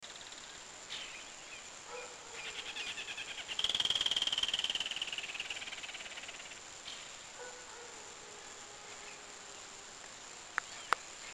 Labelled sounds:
Grey-breasted Crake (Laterallus exilis)
- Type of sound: song
- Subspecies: orenocensis
- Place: pm Venezuela Hacienda Vuelta Larga
- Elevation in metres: 50
- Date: 2012-08-07